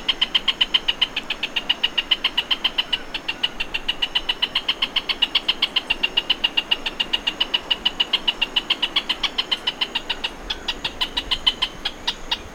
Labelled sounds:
Pinto's Spinetail (Synallaxis infuscata)
- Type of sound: alarme